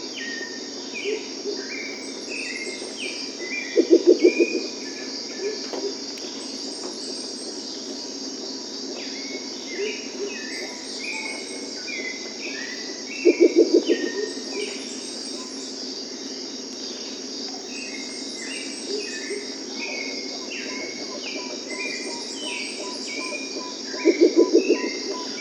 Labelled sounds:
Spectacled Owl (Pulsatrix perspicillata)
- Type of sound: song